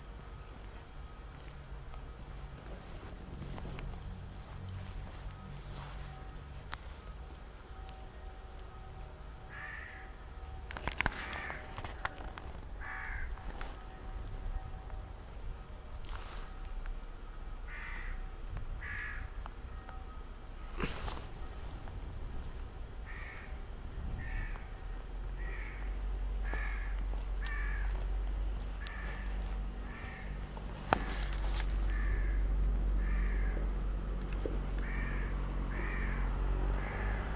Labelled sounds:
Eurasian Jay (Garrulus glandarius)